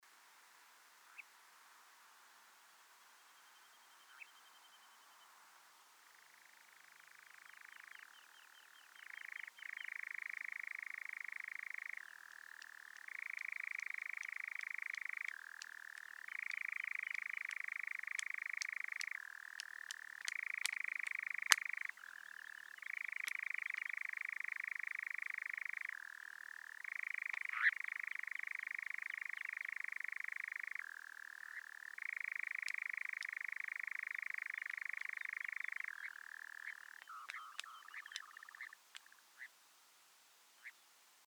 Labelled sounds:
European Nightjar (Caprimulgus europaeus)
- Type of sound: call, flight call, song
- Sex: female, male
- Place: Mookerhei, Mook en Middelaar, Limburg, Netherlands
- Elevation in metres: 40
- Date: 2019-05-30 01:07
- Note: Night recording. Two individuals, with wingbeats in the end